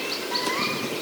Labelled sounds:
Sora (Porzana carolina)
- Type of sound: call, ker-wee calls
- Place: Big Bar Lake, British Columbia, Canada
- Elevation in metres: 1100
- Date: 2019-04-28 14:30